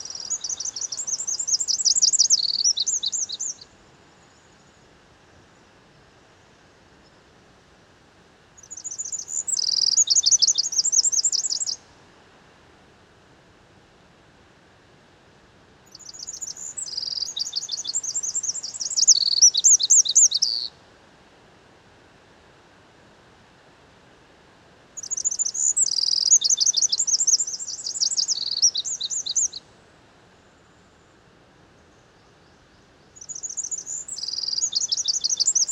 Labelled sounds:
Eurasian Wren (Troglodytes troglodytes)